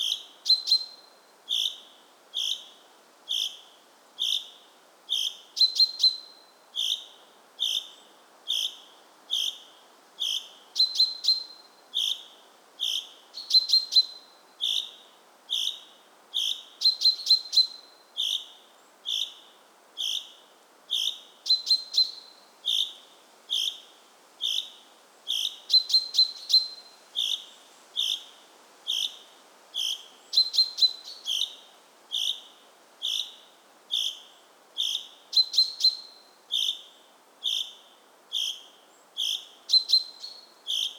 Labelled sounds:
Common Chaffinch (Fringilla coelebs)